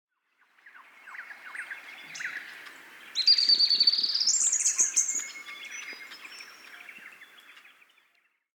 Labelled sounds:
Superb Fairywren (Malurus cyaneus)
- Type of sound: song
- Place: Dunn's Swamp, Wollemi National Park, New South Wales, Australia
- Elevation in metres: 650
- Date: 2020-06-30 06:30